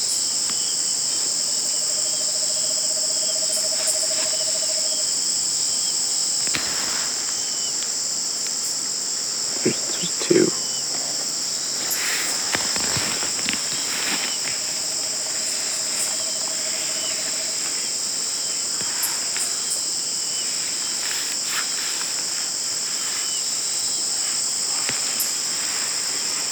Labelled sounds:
Middle American Screech Owl (Megascops guatemalae)
- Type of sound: song